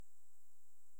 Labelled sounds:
Dark Bush-cricket (Pholidoptera griseoaptera)
- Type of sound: calling song
- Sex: male
- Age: adult
- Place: Vaals, Vijlen, Groenenweg, Netherlands
- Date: 2017-09-17 06:30